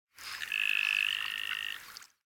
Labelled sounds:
Common Goldeneye (Bucephala clangula)
- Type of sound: song
- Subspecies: clangula
- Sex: male
- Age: adult
- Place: Gmina Serock (near Serock), Powiat legionowski, Mazowieckie, Poland
- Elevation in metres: 110
- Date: 2021-01-29 16:00